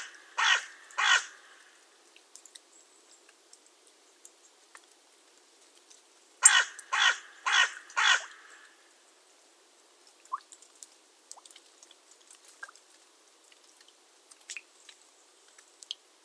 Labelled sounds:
Hooded Crow (Corvus cornix)
- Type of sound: call